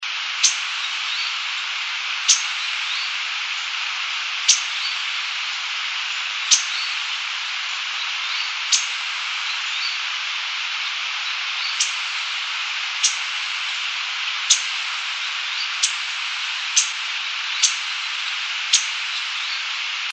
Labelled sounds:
Black-goggled Tanager (Trichothraupis melanops)
- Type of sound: call
- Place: Tariquia, El Cajón, Tarija, Bolivia
- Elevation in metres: 670
- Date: 2004-08-20 7:54